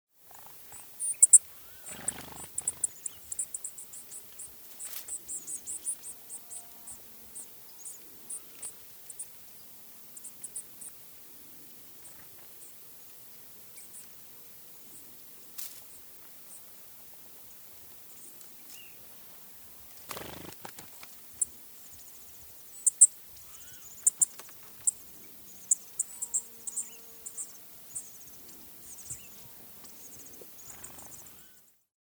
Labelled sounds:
Black-chinned Sparrow (Spizella atrogularis)
- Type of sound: begging call
- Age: juvenile
- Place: Kitchen Creek Rd, south section, Cleveland National Forest, San Diego County, California, United States
- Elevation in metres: 1300
- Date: 2021-06-26 06:58
- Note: juvenile type calls from two juveniles, I presume they are begging calls, full-size birds moving through the habitat with several other Black-chinned Sparrows present